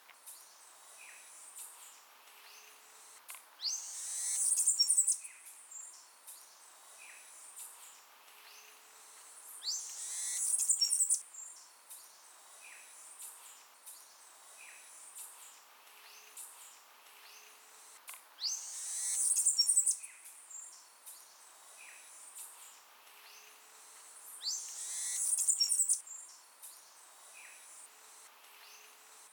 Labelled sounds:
Bananaquit (Coereba flaveola)
- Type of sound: call
- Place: Bosque Estatal de Cambalache (near Garrochales), Garrochales, Arecibo, Puerto Rico
- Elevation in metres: 30
- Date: 2023-02-18 07:00